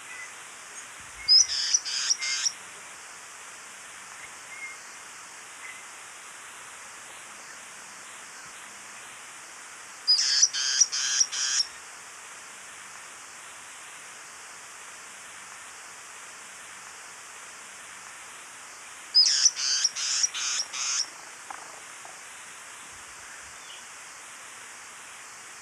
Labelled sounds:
Rufous-tailed Antbird (Drymophila genei)
- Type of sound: song